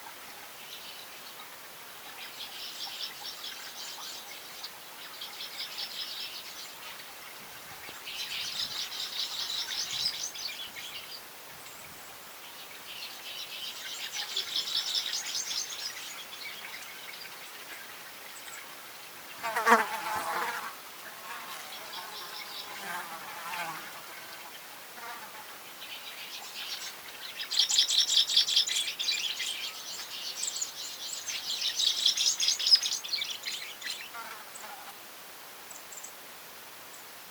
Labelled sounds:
Patagonian Yellow Finch (Sicalis lebruni)
- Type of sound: song